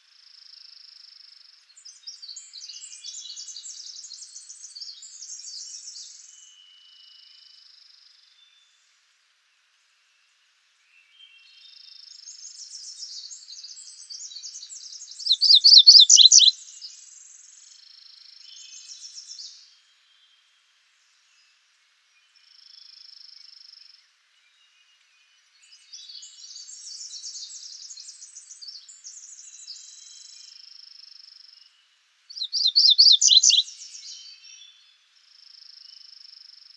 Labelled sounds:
MacGillivray's Warbler (Geothlypis tolmiei)
- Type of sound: song